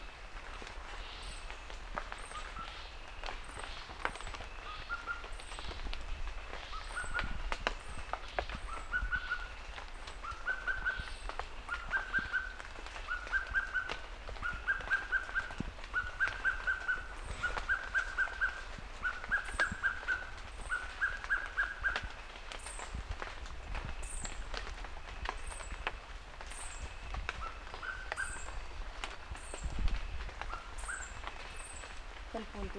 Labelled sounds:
Blackish Tapaculo (Scytalopus latrans)
- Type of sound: song
- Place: Los Olivos (estación de campo U. Icesi), vereda El Pato, Cali, Colombia
- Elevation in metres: 2450
- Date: 2015-10-30 06:50